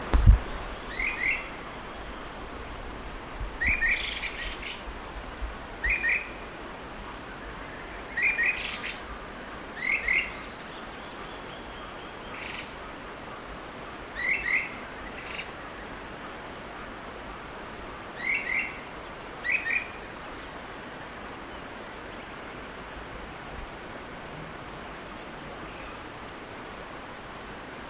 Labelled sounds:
Greater Necklaced Laughingthrush (Pterorhinus pectoralis)
- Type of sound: call
- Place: Tonkin; Fansipan Mts., near Sapa, O Qui Ho, Vietnam
- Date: 1997-10-19